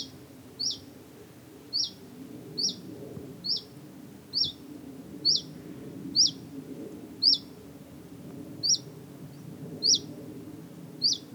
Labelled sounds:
Common Chiffchaff (Phylloscopus collybita)
- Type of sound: call